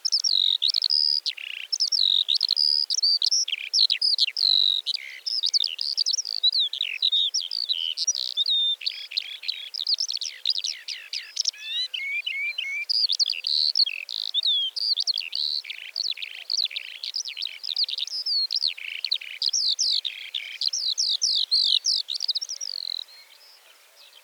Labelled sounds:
Eurasian Skylark (Alauda arvensis)
- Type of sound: song